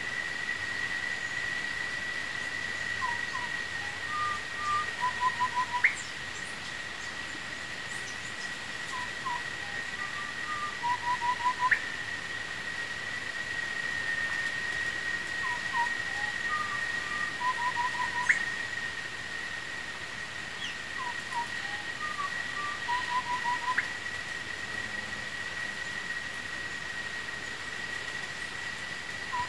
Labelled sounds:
Rufous-and-white Wren (Thryophilus rufalbus)